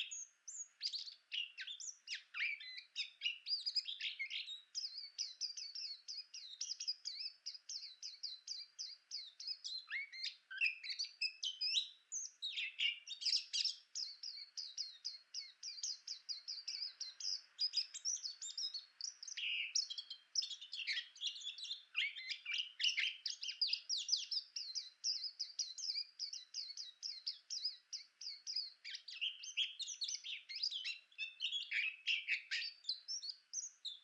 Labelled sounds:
Swinhoe's White-eye (Zosterops simplex)